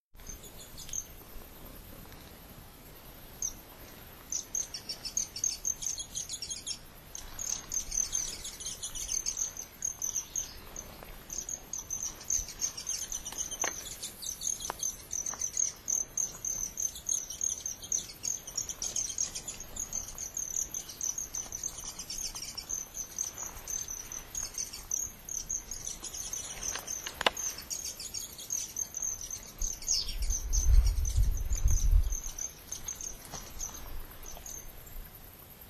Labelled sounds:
Ochraceous Piculet (Picumnus limae)
- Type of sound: call, flight call
- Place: Baraúna, Rio Grande do Norte, Brazil
- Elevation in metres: 150
- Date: 2018-04-06 07:38
- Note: Quatro ou cinco indivíduos (pelo menos 4 confirmados, sendo dois machos e duas fêmeas, provavelmente casais) brigando